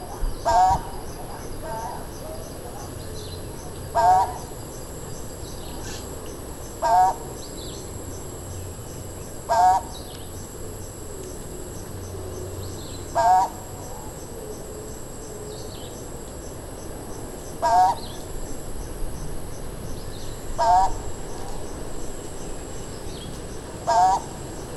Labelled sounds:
Turquoise-browed Motmot (Eumomota superciliosa)
- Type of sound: song
- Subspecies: superciliosa
- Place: Chemuyil predio el venado Tulum, Quintana Roo, Mexico
- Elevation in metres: 10
- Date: 2018-06-25 18:30